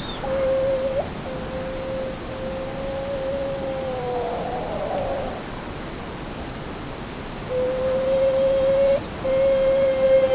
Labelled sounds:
Magenta Petrel (Pterodroma magentae)
- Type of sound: flight call